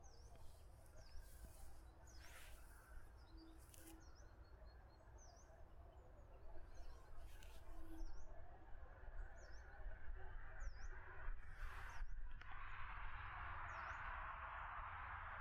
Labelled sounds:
Yellow-browed Warbler (Phylloscopus inornatus)
- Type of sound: song
- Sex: male
- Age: adult
- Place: Region Hannover (near Lehrte), Niedersachsen, Germany
- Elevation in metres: 60
- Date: 2020-10-06 12:30